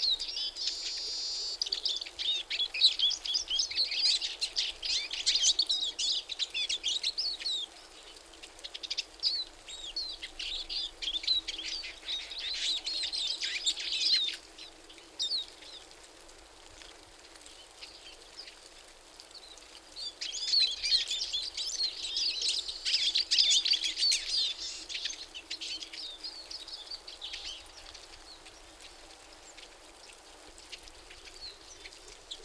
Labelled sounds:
Eurasian Siskin (Spinus spinus)